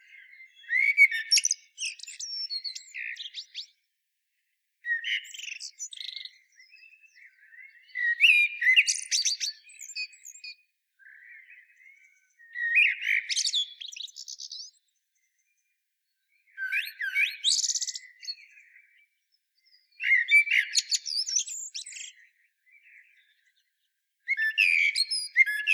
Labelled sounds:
Common Blackbird (Turdus merula)
- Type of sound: song